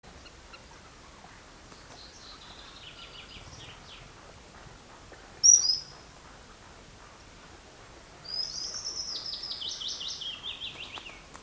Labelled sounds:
Common Sandpiper (Actitis hypoleucos)
- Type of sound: call
- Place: Gornomariyskiy Rayon, Mari El Republic, Russian Federation
- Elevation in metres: 60
- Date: 2018-05-12 05:30